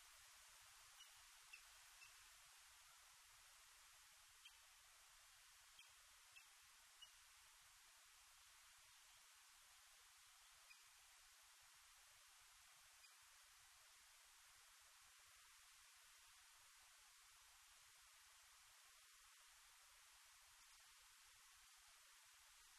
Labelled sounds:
Water Rail (Rallus aquaticus)
- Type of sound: call